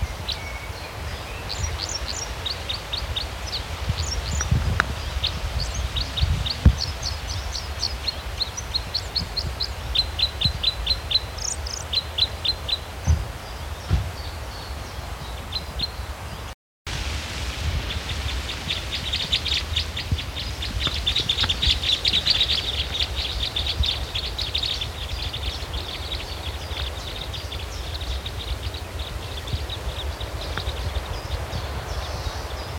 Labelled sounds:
Red Crossbill (Loxia curvirostra)